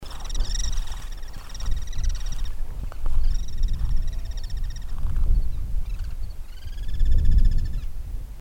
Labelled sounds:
Guira Cuckoo (Guira guira)
- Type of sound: call
- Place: Campo Avalos, Casco Cambai, Monte Caseros, Corrientes, Argentina
- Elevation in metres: 80
- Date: 2010-08-19